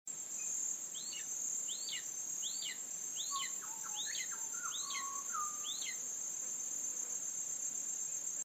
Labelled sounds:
Wedge-tailed Eagle (Aquila audax)
- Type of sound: begging call
- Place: Camballin, Western Australia, Australia
- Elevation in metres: 100
- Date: 2014-06-18 14:50
- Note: White chick in large stick nest near top of Boab (Andersonia gregorii)